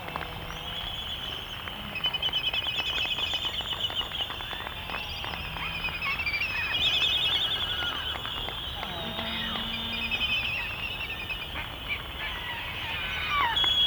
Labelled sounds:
Laysan Albatross (Phoebastria immutabilis)
- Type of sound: call